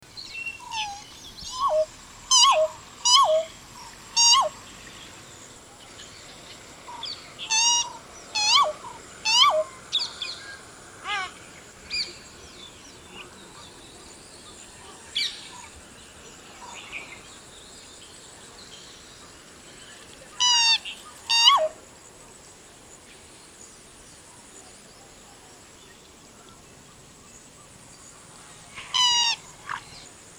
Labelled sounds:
Pheasant-tailed Jacana (Hydrophasianus chirurgus)
- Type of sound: song
- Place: Debarawewa, Sri Lanka
- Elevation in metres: 20
- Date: 2014-04-01 17:40
- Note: natural vocalization; song from the same bird as in XC190862